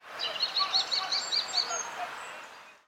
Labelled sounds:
Common Kestrel (Falco tinnunculus)
- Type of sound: flight call
- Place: São Vicente (near Braga), Braga, Braga, Portugal
- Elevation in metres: 180
- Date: 2024-02-20 11:04
- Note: Voices